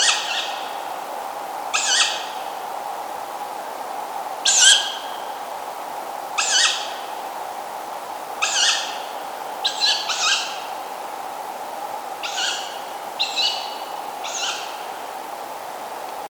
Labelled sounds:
Tawny Owl (Strix aluco)
- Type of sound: begging call
- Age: juvenile
- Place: Sovetskiy (near Nizhnij Novgorod), Nizhny Novgorod Urban Okrug, Nizhegorodskaya oblast', Russian Federation
- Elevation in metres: 150
- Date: 2020-04-19 22:10